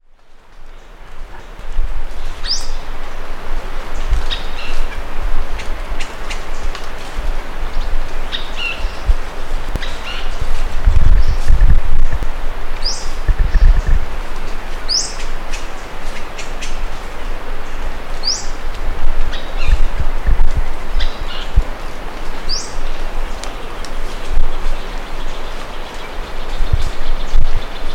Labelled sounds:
Salvadori's Antwren (Myrmotherula minor)
- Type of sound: call
- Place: Pousada Salve Floresta, Tapiraí, São Paulo, Brazil
- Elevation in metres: 300
- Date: 2016-07-10 06:57